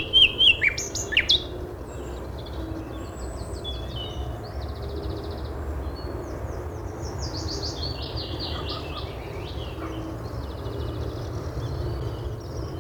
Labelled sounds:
Common Nightingale (Luscinia megarhynchos)
- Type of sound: song